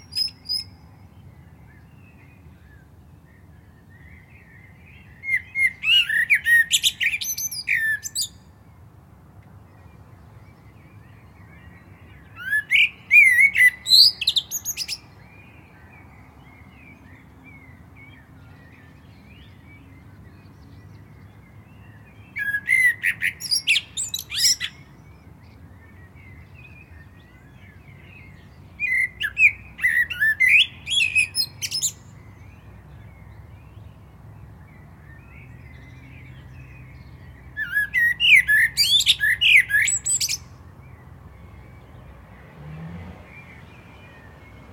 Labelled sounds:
Common Blackbird (Turdus merula)
- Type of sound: song